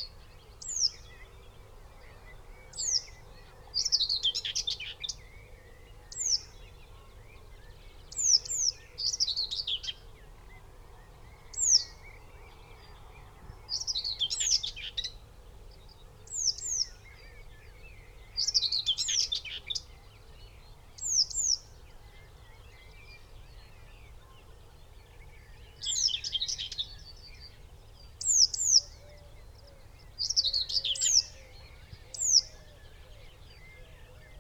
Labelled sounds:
Western Yellow Wagtail (Motacilla flava)